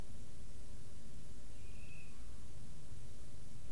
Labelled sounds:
Water Rail (Rallus aquaticus)
- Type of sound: flight call, nocturnal flight call
- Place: Great Britain (near Hunmanby), North Yorkshire, England, United Kingdom
- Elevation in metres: 60
- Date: 2020-04-08 04:30